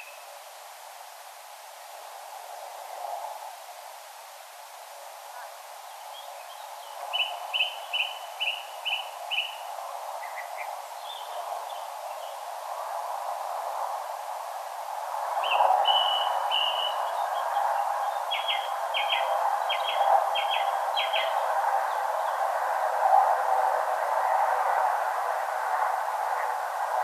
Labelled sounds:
Song Thrush (Turdus philomelos)
- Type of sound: song